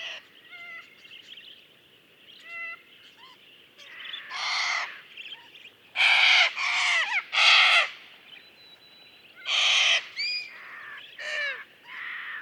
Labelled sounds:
Little Corella (Cacatua sanguinea)
- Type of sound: call